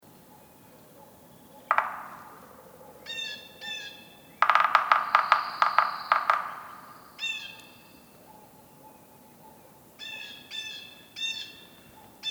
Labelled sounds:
Yellow-bellied Sapsucker (Sphyrapicus varius)
- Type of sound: call, drumming
- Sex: male
- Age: adult
- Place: Lancy Brook Wetlands Brookline / Mason, Hillsborough County, New Hampshire, United States
- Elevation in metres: 110
- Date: 2020-04-25 09:30